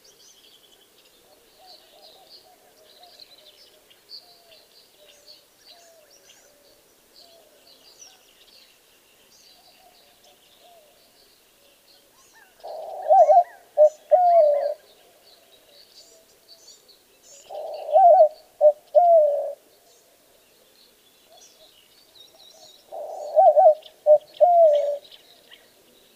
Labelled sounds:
White-winged Dove (Zenaida asiatica)
- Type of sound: song